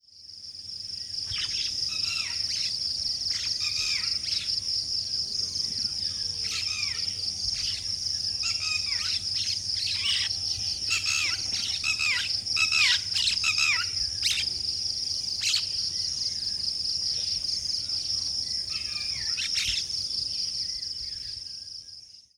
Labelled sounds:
Red-wattled Lapwing (Vanellus indicus)
- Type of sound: call
- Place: Tetulia Upazila, Panchagarh, Rajshahi Division, Bangladesh
- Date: 2015-06-16 05:00